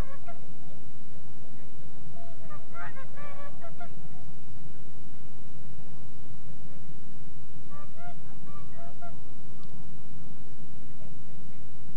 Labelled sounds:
Whooper Swan (Cygnus cygnus)
- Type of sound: nocturnal flight call